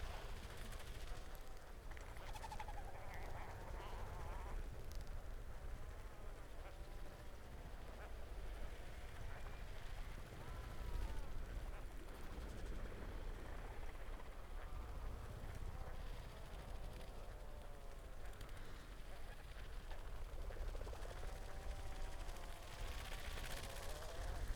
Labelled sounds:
Atlantic Puffin (Fratercula arctica)